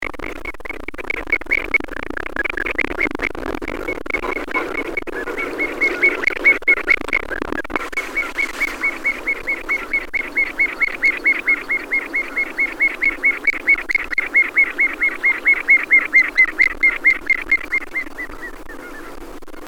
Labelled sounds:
Piping Plover (Charadrius melodus)
- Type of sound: call
- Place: Chaplin Lake, SK, Canada
- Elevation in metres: 670
- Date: 2013-05-12 09:03
- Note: Calls given in low, circling flight, likely near nest site. Wind noise. Recorded on a Marantz PMD661 recorder using a Sennheiser ME66 microphone